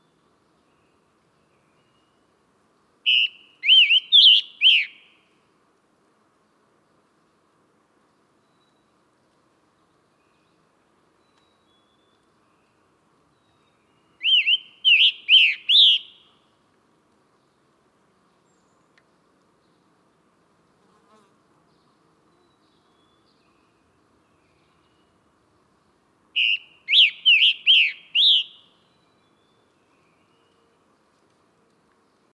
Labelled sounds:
Scarlet Tanager (Piranga olivacea)
- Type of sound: song